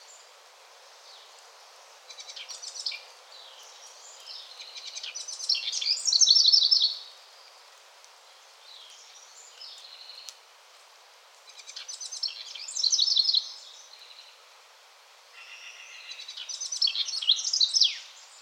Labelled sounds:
House Wren (Troglodytes aedon)
- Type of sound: song